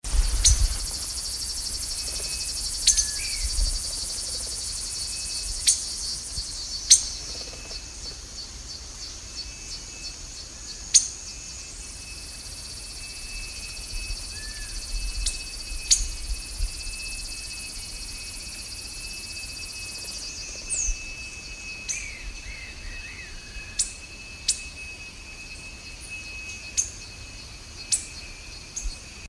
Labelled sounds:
Magpie Tanager (Cissopis leverianus)
- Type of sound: call
- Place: Parque Provincial Cruce Caballero, San Pedro, Misiones, Argentina
- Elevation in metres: 650
- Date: 2016-12-14 10:00
- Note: A trio of birds about 15ft away in a small tree on the edge of a road. Amplified with Audacity